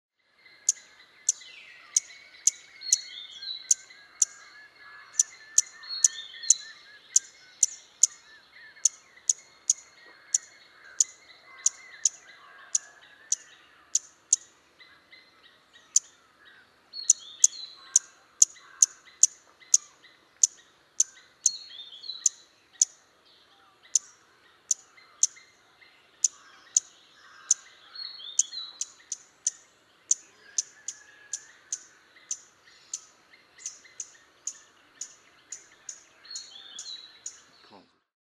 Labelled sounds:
Pale-billed Flowerpecker (Dicaeum erythrorhynchos)
- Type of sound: call
- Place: Surrey Birds Sanctuary, Sri Lanka
- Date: 2016-03-25 7:30